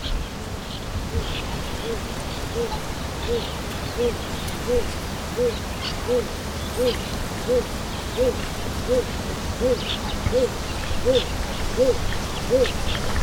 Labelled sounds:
Von Schrenck's Bittern (Ixobrychus eurhythmus)
- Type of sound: song